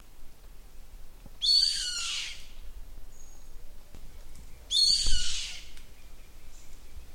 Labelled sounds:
Yellow-headed Caracara (Milvago chimachima)
- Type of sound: call
- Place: Estação Ecológica Mata Preta, Abelardo Luz, Santa Catarina, Brazil
- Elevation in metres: 900
- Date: 2012-06-22 09:30